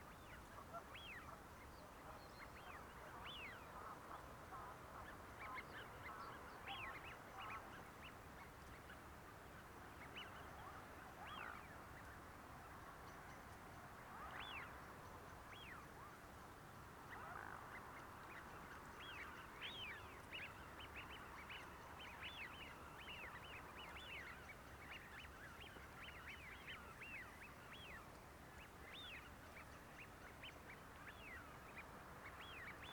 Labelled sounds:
Eurasian Wigeon (Mareca penelope)
- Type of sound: call